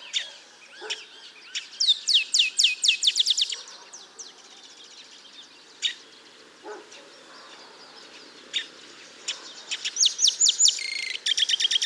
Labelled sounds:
White-throated Towhee (Melozone albicollis)
- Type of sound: song